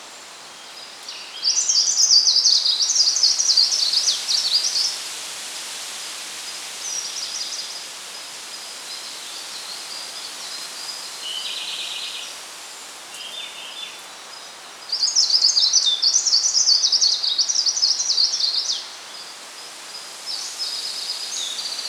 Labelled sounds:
Two-barred Warbler (Phylloscopus plumbeitarsus)
- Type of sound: song
- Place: Slyudyansky District, Buryatia, Russian Federation
- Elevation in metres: 500
- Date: 2019-06-20 05:00